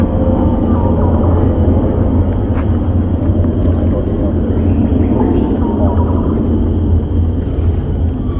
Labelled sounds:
Green Broadbill (Calyptomena viridis)
- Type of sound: call
- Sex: male
- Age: adult
- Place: Pulau Ubin (near Singapore), Singapore
- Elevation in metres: 30
- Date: 2021-07-02 09:00